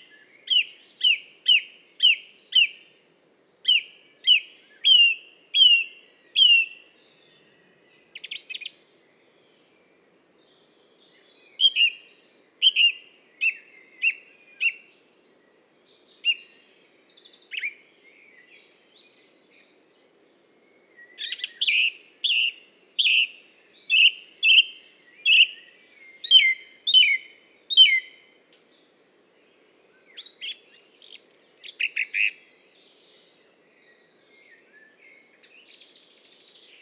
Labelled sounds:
Song Thrush (Turdus philomelos)
- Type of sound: song